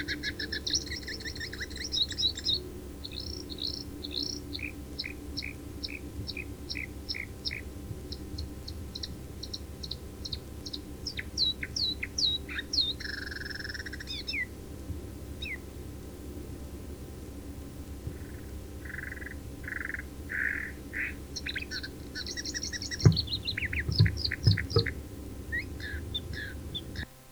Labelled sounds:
Marsh Warbler (Acrocephalus palustris)